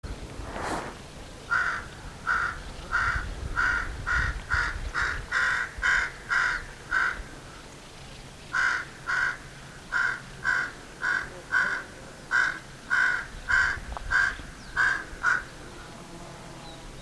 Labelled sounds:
Carrion Crow (Corvus corone)
- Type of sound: call
- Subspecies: orientalis
- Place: Khonuu, Momskiy Natsional'nyy Ulus, Sakha Republic, Russian Federation
- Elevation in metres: 190
- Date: 2018-07-10 09:30